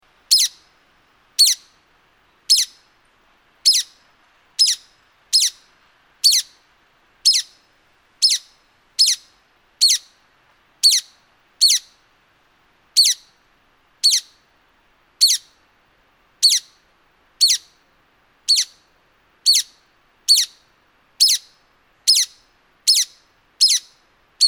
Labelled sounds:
Golden-bellied Flycatcher (Myiodynastes hemichrysus)
- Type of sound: call
- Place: Virgen del Socorro, Alajuela, Costa Rica
- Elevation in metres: 1200
- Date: 2011-02-10 15:20